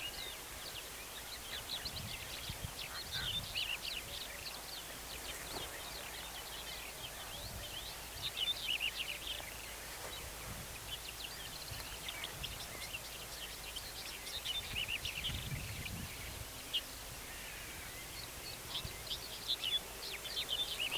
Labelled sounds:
Red-headed Bunting (Emberiza bruniceps)
- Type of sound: song